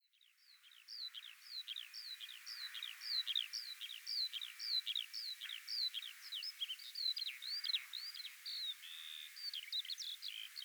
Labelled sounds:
Eurasian Skylark (Alauda arvensis)
- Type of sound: song
- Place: Asse, Vlaams-Brabant, Vlaanderen, Belgium
- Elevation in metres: 70
- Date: 2018-06-20 10:46
- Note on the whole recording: Habitat: farmland Behavior: one bird singing high in the sky. Response song from a second bird